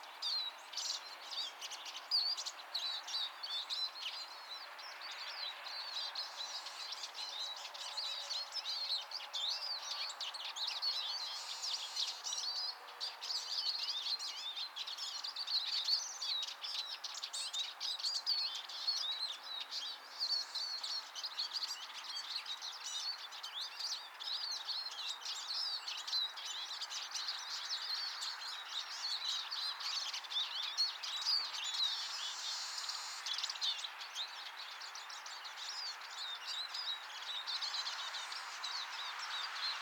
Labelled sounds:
Eurasian Siskin (Spinus spinus)
- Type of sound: song
- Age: adult
- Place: Gemeinde Röns (near Röns), Feldkirch, Vorarlberg, Austria
- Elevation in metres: 600
- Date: 2021-02-03 09:50
- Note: (0:32) sounds like Emberiza citrinella (e.g. like XC596542), Imitation? birds ca. 8m distance